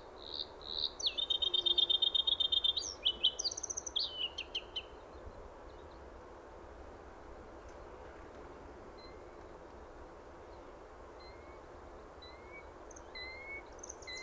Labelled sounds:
Bluethroat (Luscinia svecica)
- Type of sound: song